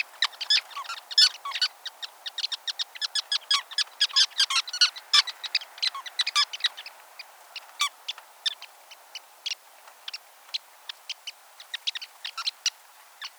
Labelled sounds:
Sociable Weaver (Philetairus socius)
- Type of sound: call